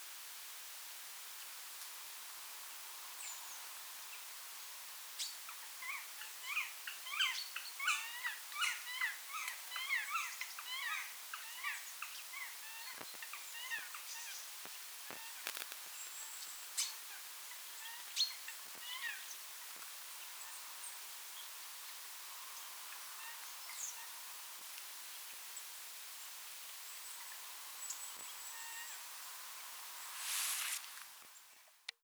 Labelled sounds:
Black Woodpecker (Dryocopus martius)
- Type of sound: begging call